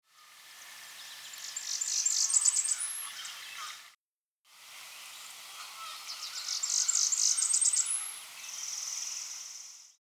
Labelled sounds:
Blackburnian Warbler (Setophaga fusca)
- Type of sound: song
- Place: Powderhorn Park, Minneapolis, Hennepin, Minnesota, United States
- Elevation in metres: 260
- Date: 2013-05-21 06:00
- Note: Two songs from an unseen bird in an urban park